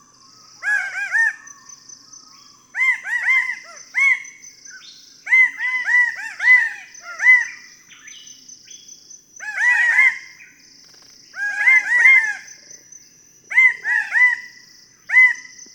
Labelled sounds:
Red Bird-of-paradise (Paradisaea rubra)
- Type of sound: song